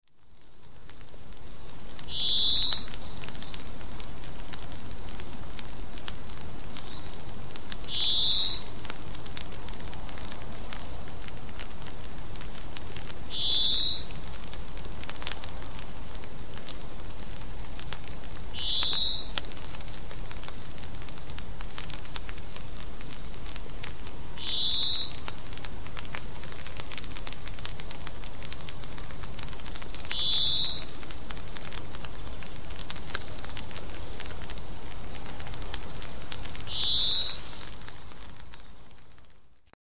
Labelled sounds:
European Greenfinch (Chloris chloris)
- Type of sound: song
- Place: Laajakallio, Kirkkonummi, Uusimaa, Finland
- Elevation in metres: 30
- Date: 2014-04-06 06:59
- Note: rainy